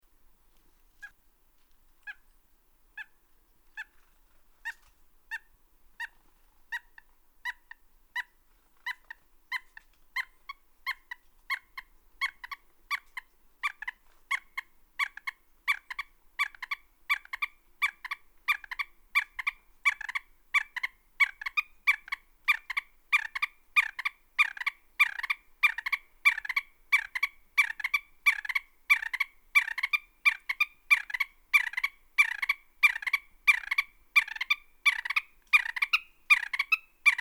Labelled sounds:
Junin Tapaculo (Scytalopus gettyae)
- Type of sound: call
- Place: Apalla-Andamarca Road, Junin, Peru
- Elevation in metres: 3200
- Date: 2011-09-30 12:00
- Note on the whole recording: Initially uploaded as "Satipo road form " of S.macropus. Response to playback; calls from one of a pair fairly high (~5m) in a tree over my head. Call starts out very quietly but gets louder and more complex